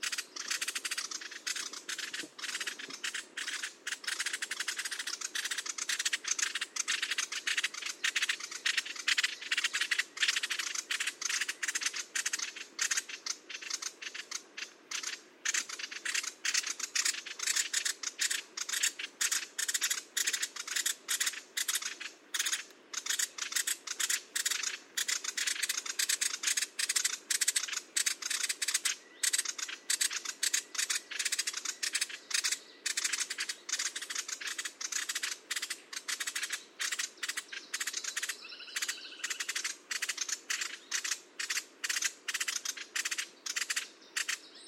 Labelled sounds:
Sepia-brown Wren (Cinnycerthia olivascens)
- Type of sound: call
- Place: Rio Blanco Reserve. Manizales. Caldas, Colombia
- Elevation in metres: 1900
- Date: 2016-12-30 06:30